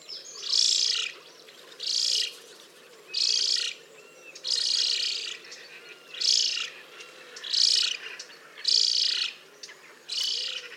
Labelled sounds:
Eurasian Spoonbill (Platalea leucorodia)
- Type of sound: call